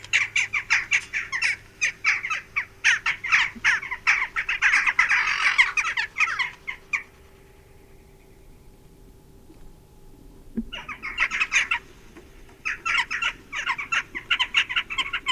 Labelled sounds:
Western Jackdaw (Coloeus monedula)
- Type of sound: call